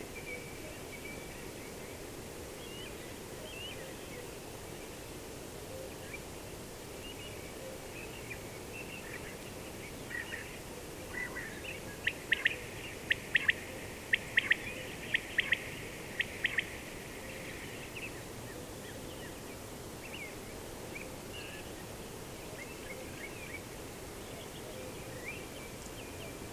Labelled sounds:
Common Quail (Coturnix coturnix)
- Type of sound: song